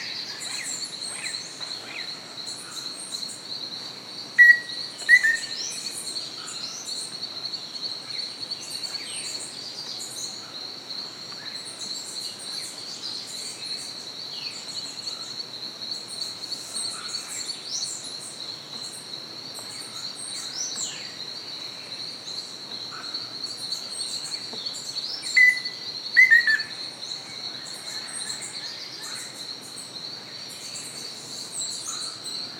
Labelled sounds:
Black-faced Antthrush (Formicarius analis)
- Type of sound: song